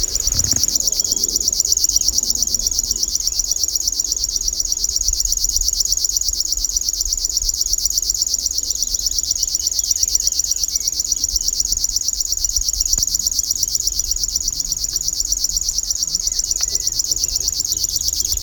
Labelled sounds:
River Warbler (Locustella fluviatilis)
- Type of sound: song
- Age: adult
- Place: Ham Wall RSPB, Somerset, England, United Kingdom
- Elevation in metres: 0
- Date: 2021-06-15 12:30